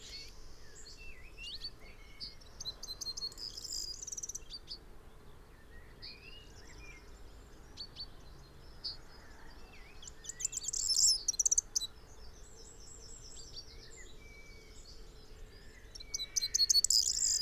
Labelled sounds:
Corn Bunting (Emberiza calandra)
- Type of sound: song
- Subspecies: calandra
- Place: Ryedale District (near West Lutton), North Yorkshire, England, United Kingdom
- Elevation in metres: 90
- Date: 2022-04-11 08:05